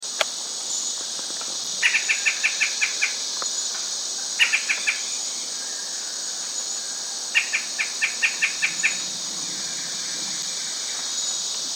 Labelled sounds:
Black-hooded Antshrike (Thamnophilus bridgesi)
- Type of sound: call
- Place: Las Esquinas Rainforest Lodge, Puntarenas, Costa Rica
- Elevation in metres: 260
- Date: 2012-08-14 14:00